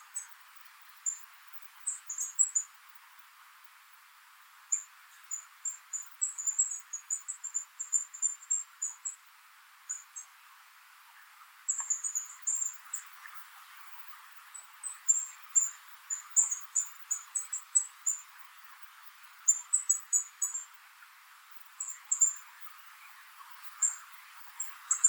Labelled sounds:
Long-tailed Tit (Aegithalos caudatus)
- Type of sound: call